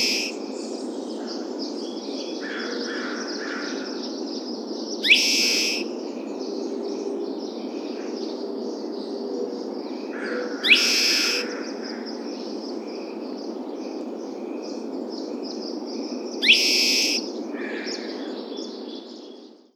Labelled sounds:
Spotted Towhee (Pipilo maculatus)
- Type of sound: song